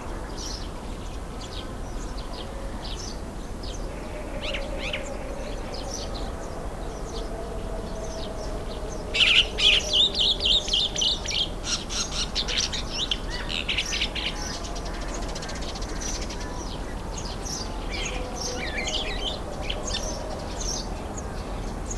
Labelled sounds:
Daurian Starling (Agropsar sturninus)